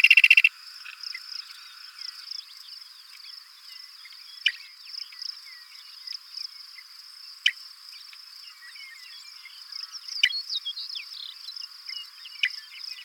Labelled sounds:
Western Meadowlark (Sturnella neglecta)
- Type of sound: call